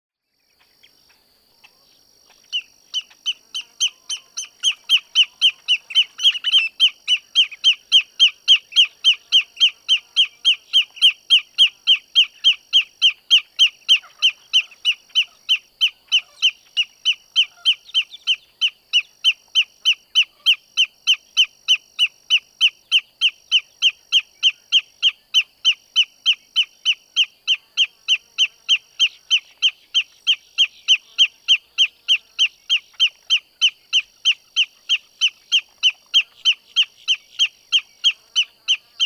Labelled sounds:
Lesser Yellowlegs (Tringa flavipes)
- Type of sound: call
- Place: Peacocks Pocket Road, Merritt Island National Wildlife Refuge, Florida, United States
- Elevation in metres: 0
- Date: 2019-03-12 07:44